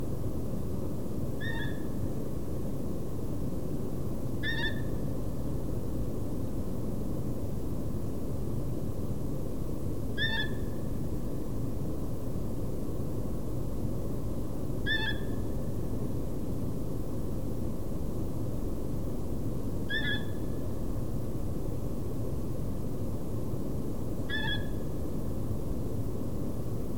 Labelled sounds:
Pink-footed Goose (Anser brachyrhynchus)
- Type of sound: flight call, nocturnal flight call
- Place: Great Britain (near Hunmanby), North Yorkshire, England, United Kingdom
- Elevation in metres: 60
- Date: 2021-01-15 02:27